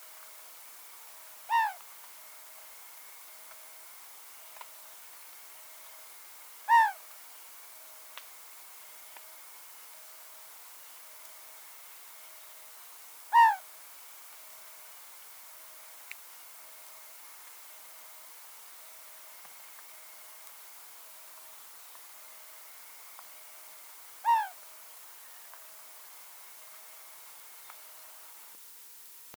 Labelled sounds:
Long-whiskered Owlet (Xenoglaux loweryi)
- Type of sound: song